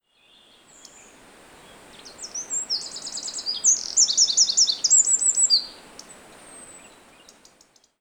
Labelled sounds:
Eurasian Wren (Troglodytes troglodytes)
- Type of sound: song
- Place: Ain Soltane, Ghardimaou, Gouvernorat de Jendouba, Tunisia
- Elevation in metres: 950
- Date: 2015-05-15 08:00